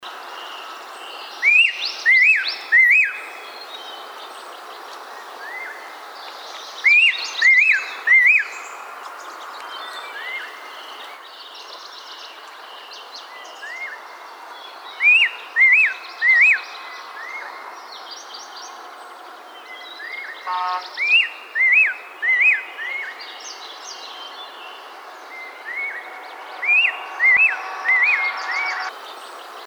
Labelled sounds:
Barred Laughingthrush (Ianthocincla lunulata)
- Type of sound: song
- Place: Erlangshan, Sichuan, China
- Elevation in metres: 2440
- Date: 2014-06-03 09:24
- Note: One of the several birds associated with XC183384